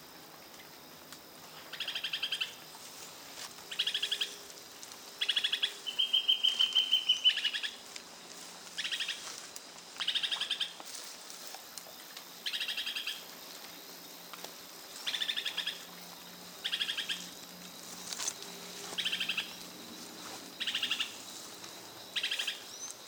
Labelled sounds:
Western Fire-eye (Pyriglena maura)